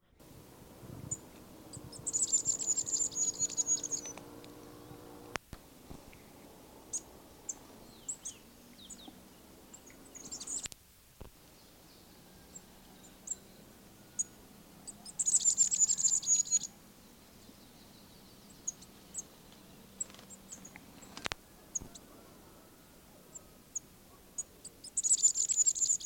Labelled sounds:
Masked Flowerpiercer (Diglossa cyanea)
- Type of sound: song
- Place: Cundinamarca, Tabio, Finca Agua Caliente, 1Km al oeste de Tabio, Colombia
- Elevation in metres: 2600
- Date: 1993-12-30